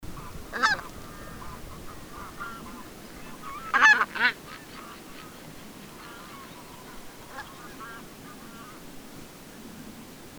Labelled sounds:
Taiga Bean Goose (Anser fabalis)
- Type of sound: flight call
- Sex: female, male
- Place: Hańsk (near Krychów), Włodawa County, Lublin Voivodeship, Poland
- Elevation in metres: 160
- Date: 2013-03-10 15:00